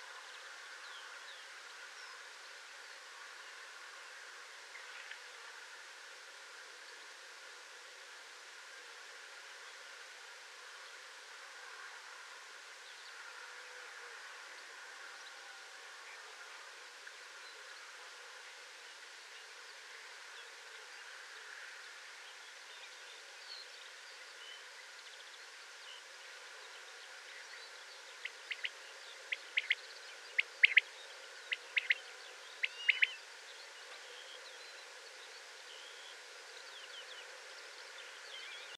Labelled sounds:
Common Quail (Coturnix coturnix)
- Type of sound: song